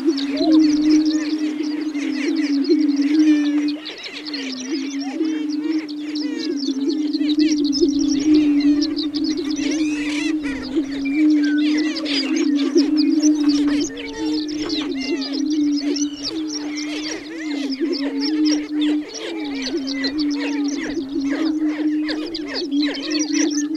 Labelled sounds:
Greater Prairie Chicken (Tympanuchus cupido)